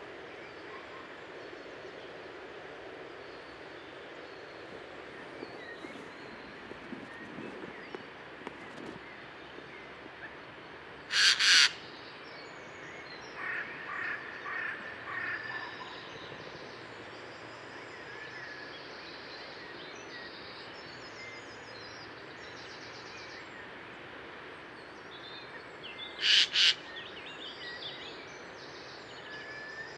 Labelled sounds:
Eurasian Jay (Garrulus glandarius)
- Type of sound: call